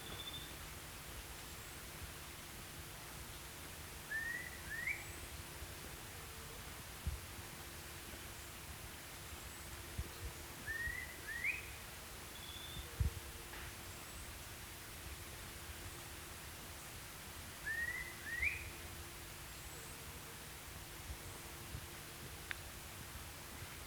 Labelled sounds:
Santa Marta Antpitta (Grallaria bangsi)
- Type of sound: song